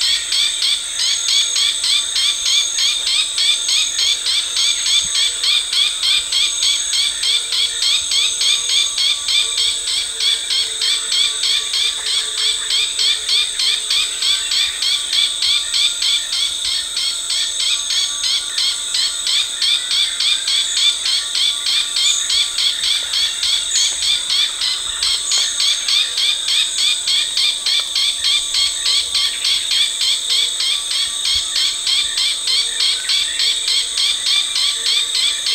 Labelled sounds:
Olive Sunbird (Cyanomitra olivacea)
- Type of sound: call